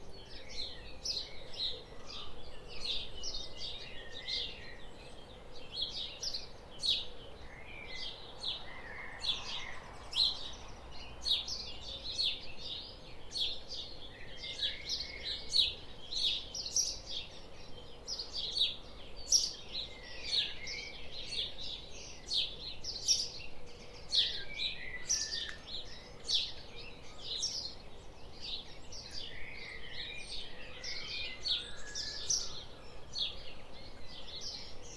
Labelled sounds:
House Sparrow (Passer domesticus)
- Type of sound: song
- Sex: male
- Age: adult
- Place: Poitiers, Vienne, Nouvelle-Aquitaine, France
- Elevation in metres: 110
- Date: 2020-04-05 18:30